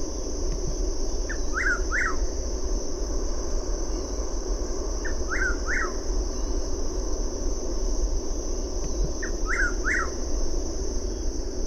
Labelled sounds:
Chuck-will's-widow (Antrostomus carolinensis)
- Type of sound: song